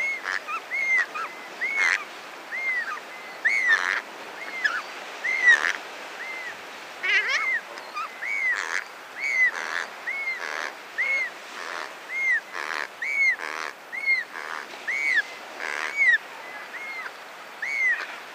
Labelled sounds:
Swallow-tailed Gull (Creagrus furcatus)
- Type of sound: song